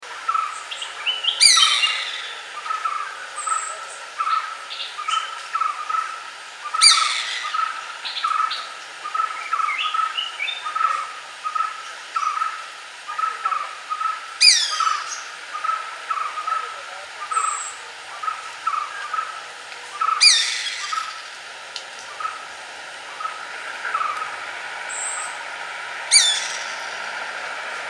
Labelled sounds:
Indian Pitta (Pitta brachyura)
- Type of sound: alarm call
- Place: Periyar River, W of Hornbill Camp, Ernakulam, Kerala, India
- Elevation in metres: 50
- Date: 2016-02-02 15:23